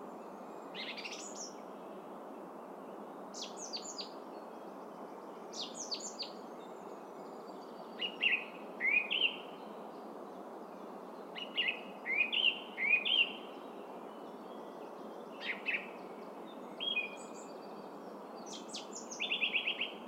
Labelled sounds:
Song Thrush (Turdus philomelos)
- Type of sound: song